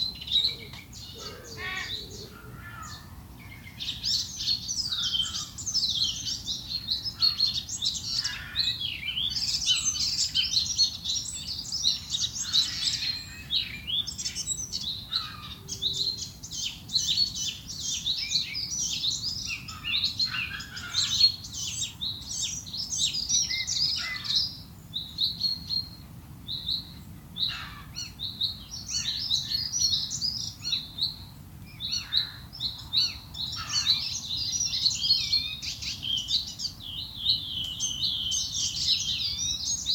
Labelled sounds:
Icterine Warbler (Hippolais icterina)
- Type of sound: song